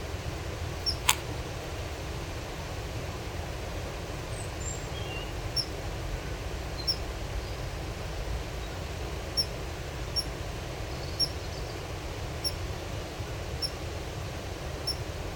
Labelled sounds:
Common Kingfisher (Alcedo atthis)